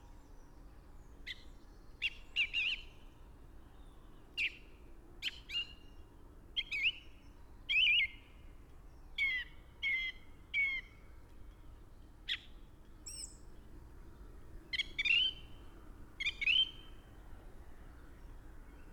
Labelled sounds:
Song Thrush (Turdus philomelos)
- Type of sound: song